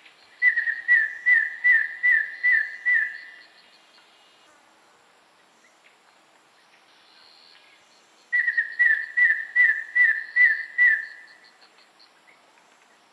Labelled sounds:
Goeldi's Antbird (Percnostola goeldii)
- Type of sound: song